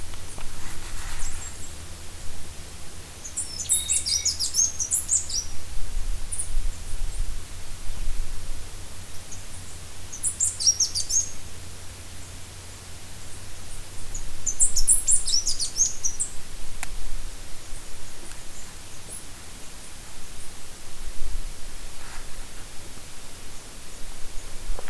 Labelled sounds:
Sooty-capped Bush Tanager (Chlorospingus pileatus)
- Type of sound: song
- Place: Cerro de la Muerte, Costa Rica
- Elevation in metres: 3000
- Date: 2018-03-04 14:00